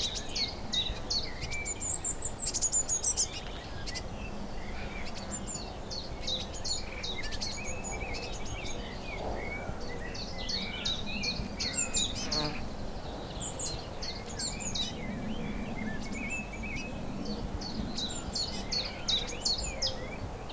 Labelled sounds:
Eurasian Blue Tit (Cyanistes caeruleus)
- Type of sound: call